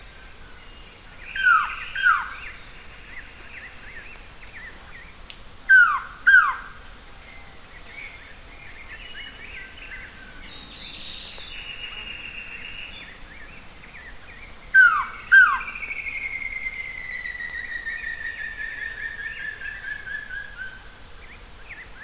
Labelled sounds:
Collared Trogon (Trogon collaris)
- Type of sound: song
- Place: Canyon del Sumidero, Chiapas, Mexico
- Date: 2003-04-15 09:15
- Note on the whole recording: ID certainty 100%. (Archiv. tape 167 side B track 5 seq. A)